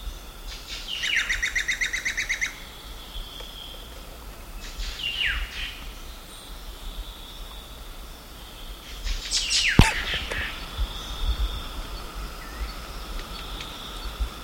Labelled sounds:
Ashy Woodpecker (Mulleripicus fulvus)
- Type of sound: call